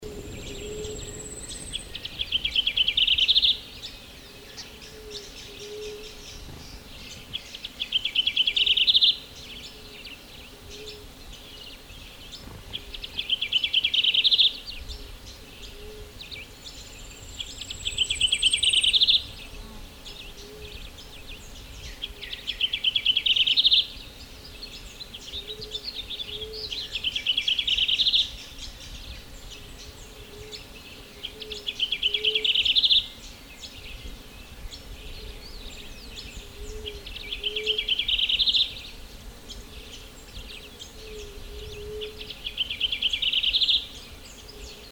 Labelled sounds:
Two-banded Warbler (Myiothlypis bivittata)
- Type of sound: song
- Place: Salta: Gallinato, 1370 m, Argentina
- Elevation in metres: 1370
- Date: 2022-12-31 06:34